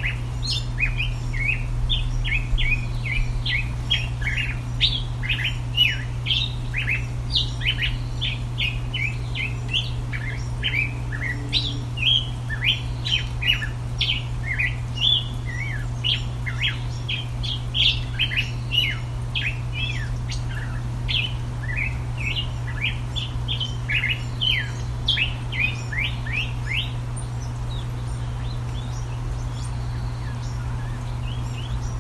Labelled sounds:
Black-headed Grosbeak (Pheucticus melanocephalus)
- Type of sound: song